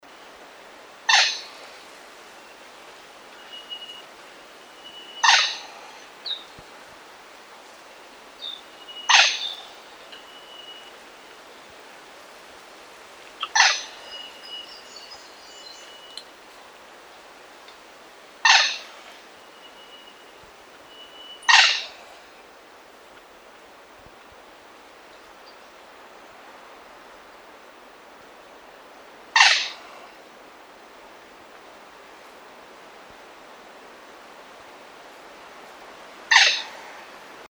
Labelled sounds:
Blue Coua (Coua caerulea)
- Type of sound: call
- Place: Masoala National Park, Madagascar
- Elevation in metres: 150
- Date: 2012-10-29